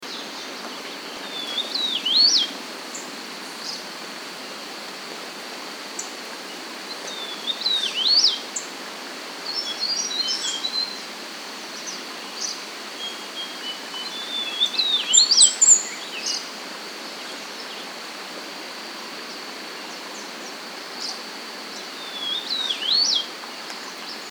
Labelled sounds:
Sunda Bush Warbler (Horornis vulcanius)
- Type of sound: song
- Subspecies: kolichisi
- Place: Alor: east of Mainang, East Nusa Tenggara, Indonesia
- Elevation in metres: 1000
- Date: 2013-10-20 07:10